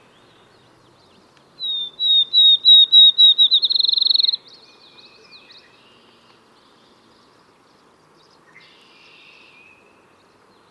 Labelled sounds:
Field Sparrow (Spizella pusilla)
- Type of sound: song
- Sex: male
- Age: adult
- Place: Lancy Brook Wetlands Brookline / Mason, Hillsborough County, New Hampshire, United States
- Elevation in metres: 110
- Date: 2021-05-09 06:30